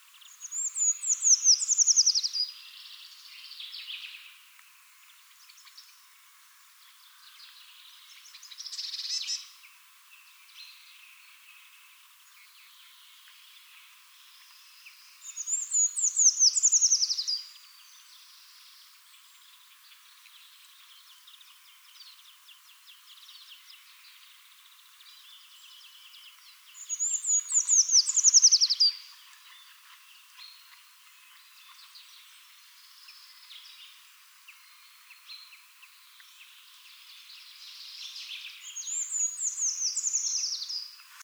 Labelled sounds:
Eurasian Treecreeper (Certhia familiaris)
- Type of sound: song